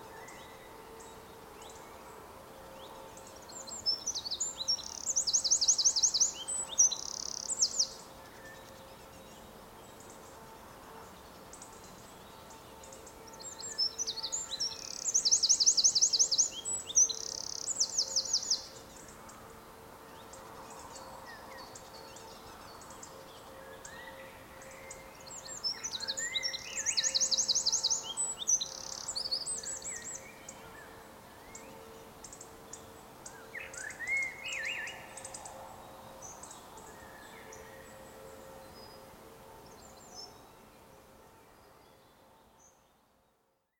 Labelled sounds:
Eurasian Wren (Troglodytes troglodytes)
- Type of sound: song